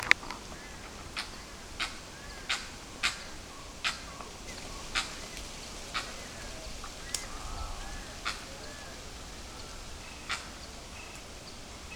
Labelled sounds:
Limpkin (Aramus guarauna)
- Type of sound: alarm call
- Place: Rancho La Belén, Najasa, Camagüey, Cuba
- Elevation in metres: 130
- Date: 2018-03-01 17:05